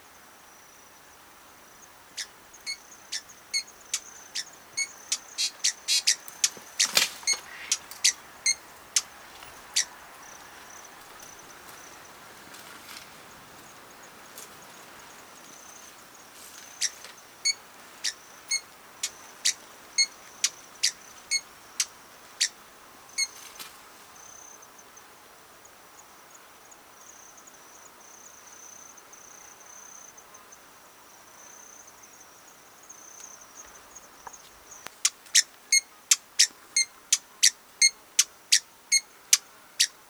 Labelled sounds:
Hooded Visorbearer (Augastes lumachella)
- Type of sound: song